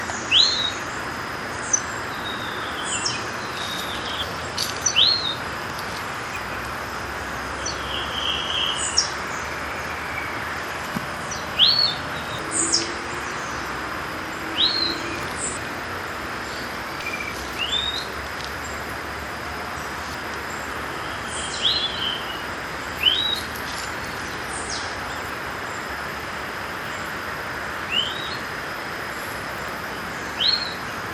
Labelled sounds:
Band-tailed Manakin (Pipra fasciicauda)
- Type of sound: song
- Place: Setor Samambaia, mata seca, perto da UFG-Agronomia, Goiânia-Goiás, Brazil
- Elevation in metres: 750
- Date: 2022-02-03 7:11